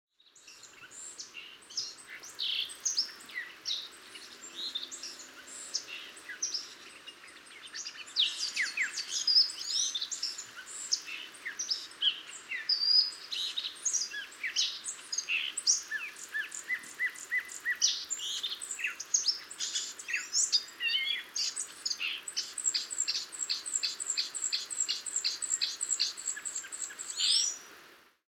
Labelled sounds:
Violaceous Euphonia (Euphonia violacea)
- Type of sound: song
- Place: Peperpot, Commewijne, Suriname
- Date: 2007-03-14